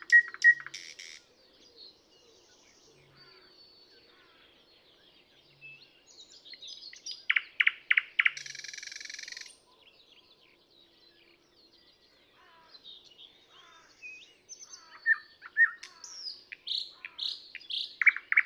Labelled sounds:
Thrush Nightingale (Luscinia luscinia)
- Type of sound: song